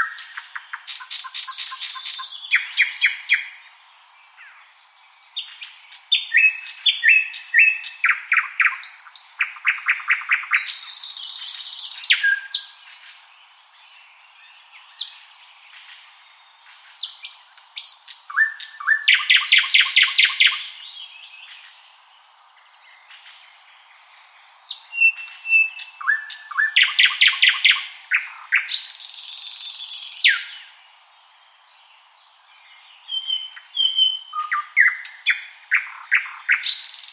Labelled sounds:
Thrush Nightingale (Luscinia luscinia)
- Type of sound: song